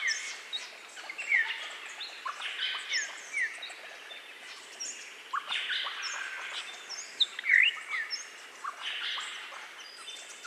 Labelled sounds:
Crimson Rosella (Platycercus elegans)
- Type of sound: call